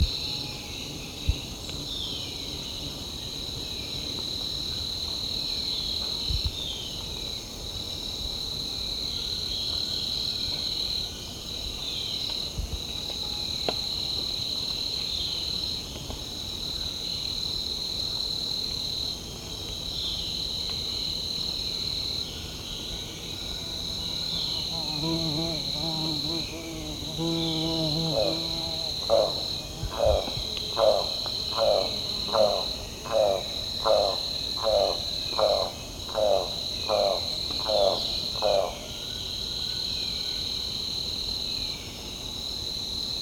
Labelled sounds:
Golden-collared Toucanet (Selenidera reinwardtii)
- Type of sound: song